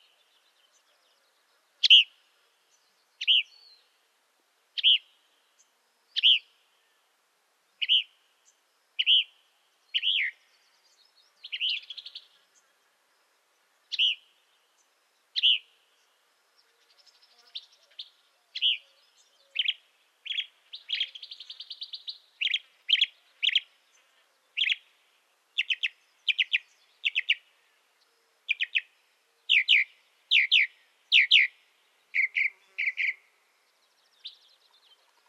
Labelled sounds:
Northern Mockingbird (Mimus polyglottos)
- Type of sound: song